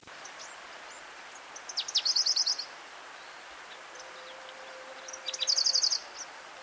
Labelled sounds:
Yellow-streaked Warbler (Phylloscopus armandii)
- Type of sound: song
- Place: Qinghai; Nanqian Forest, China
- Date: 2005-06-11
- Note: Previously published on AVoCet as AV4287. Certainty: not specifically indicated; recordist normally sees birds recorded and indicates if any question. GPS: Threatened Birds of Asia. high-pass filter